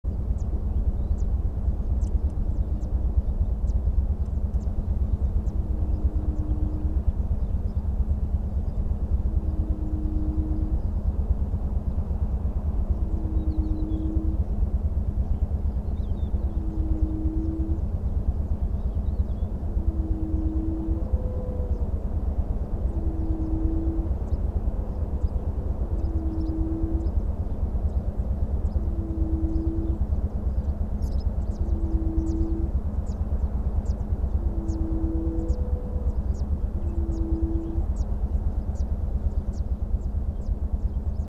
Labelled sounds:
Common Buttonquail (Turnix sylvaticus)
- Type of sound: song
- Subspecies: sylvaticus
- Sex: female
- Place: sidi moussa-oualidia, el jadida, marruecos, Morocco
- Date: 2017-06-19
- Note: Sesión 11 de canto de una hembra. El ejemplar estaba muy activo cantando cada 2 o 3 minutos, algo poco usual, y lo hizo desde el amanecer hasta media mañana. El torillo andaluz tiene una interesante inversión en los papeles sexuales poco frecuente en las aves, ya que la hembra, que es más colorida y casi un tercio mayor que el macho, canta y defiende el territorio mientras que él es quien incuba y cuida de los polluelos